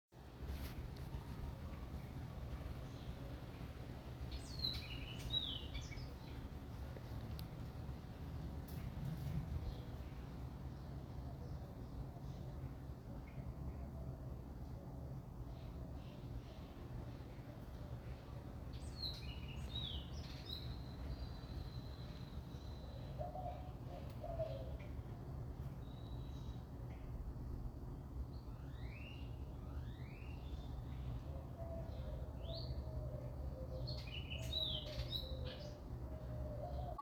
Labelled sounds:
White-eyed Vireo (Vireo griseus)
- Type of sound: call
- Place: Guadalupe, Guadalupe, Nuevo León, Mexico
- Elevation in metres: 550
- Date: 2024-04-16 16:08